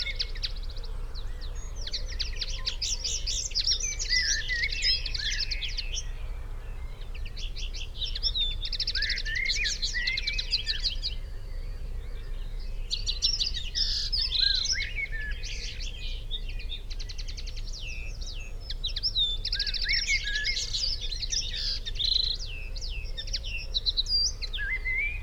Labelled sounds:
Common Linnet (Linaria cannabina)